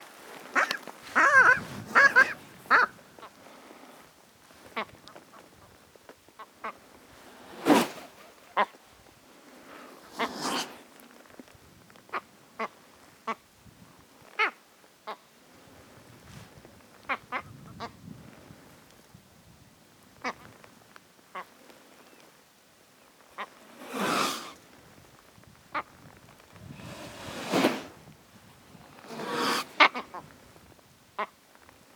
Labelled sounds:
Great Skua (Stercorarius skua)
- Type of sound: alarm call
- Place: Jan Mayen, Norway
- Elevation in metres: 10
- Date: 2014-08-19 12:00
- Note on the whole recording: Alarm calls of swooping adults. Recently fledged juveniles nearby, not audible